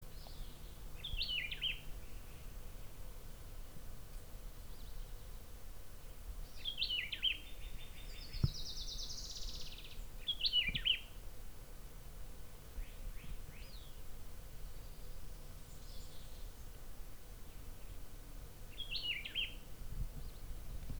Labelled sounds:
Puerto Rican Vireo (Vireo latimeri)
- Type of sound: song
- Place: Bosque Estatal Guanica, Puerto Rico
- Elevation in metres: 150
- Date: 2012-03-29 9:00
- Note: In undergrowth of dry forest, pair